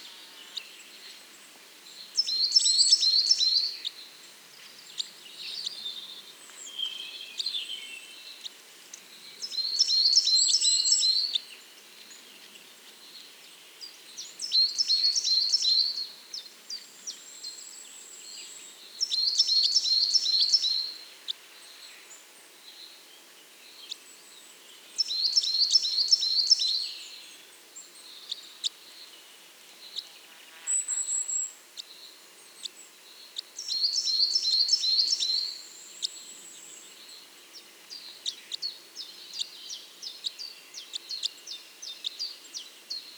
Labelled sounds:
Red Crossbill (Loxia curvirostra)